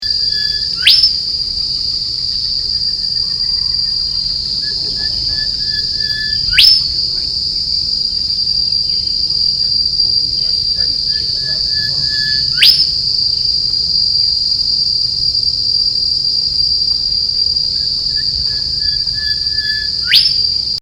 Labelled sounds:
Mangrove Whistler (Pachycephala cinerea)
- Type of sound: song
- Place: Pulau Ubin, Singapore
- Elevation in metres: 0
- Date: 2017-04-01 11:30